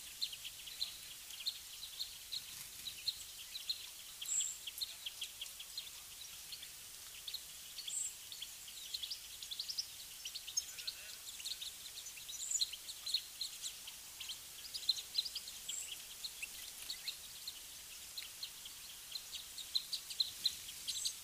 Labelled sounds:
Red Crossbill (Loxia curvirostra)